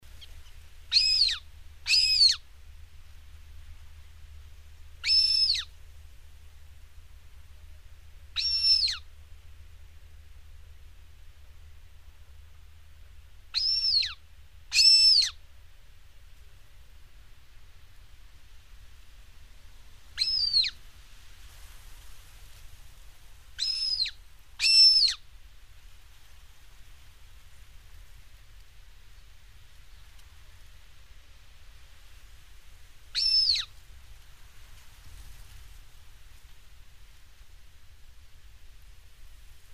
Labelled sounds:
Montagu's Harrier (Circus pygargus)
- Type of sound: call
- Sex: female
- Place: Sierra Norte de Sevilla (near Gerena), Sevilla, Andalucía, Spain
- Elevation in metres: 60
- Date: 2017-04-06